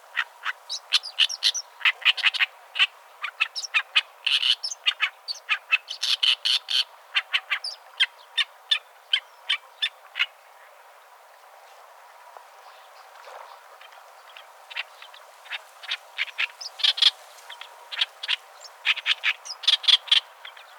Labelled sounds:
Oriental Reed Warbler (Acrocephalus orientalis)
- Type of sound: song